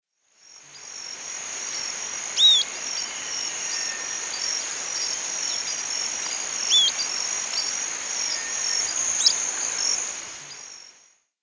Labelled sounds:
Drab Water Tyrant (Ochthornis littoralis)
- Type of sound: call, calls
- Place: Pastaza: river island at Kapawi, Ecuador
- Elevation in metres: 250